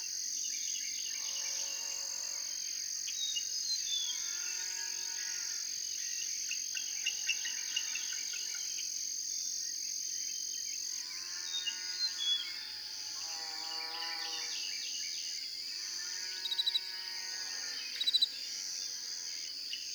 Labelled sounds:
Bald Eagle (Haliaeetus leucocephalus)
- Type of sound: call